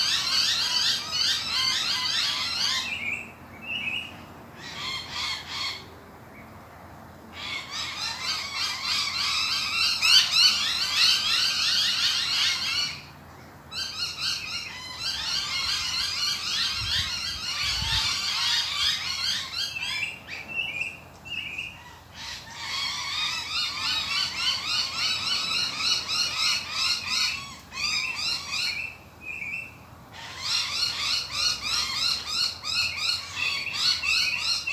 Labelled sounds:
Noisy Miner (Manorina melanocephala)
- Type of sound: alarm call